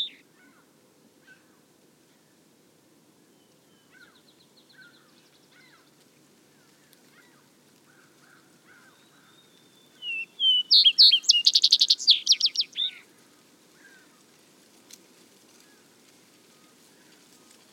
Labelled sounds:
Vesper Sparrow (Pooecetes gramineus)
- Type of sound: song